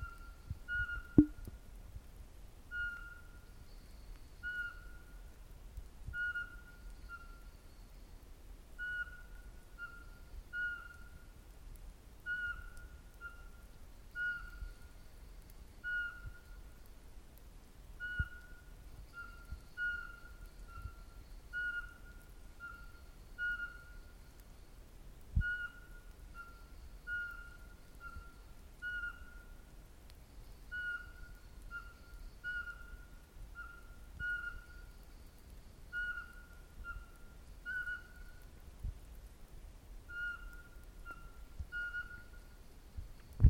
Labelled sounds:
Eurasian Pygmy Owl (Glaucidium passerinum)
- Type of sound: song